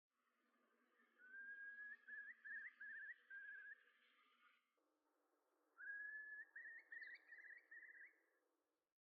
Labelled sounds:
Eurasian Curlew (Numenius arquata)
- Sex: male
- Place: Camí del Serrallo, Delta de l'Ebre, Spain
- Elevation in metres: 0
- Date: 2023-02-19 16:00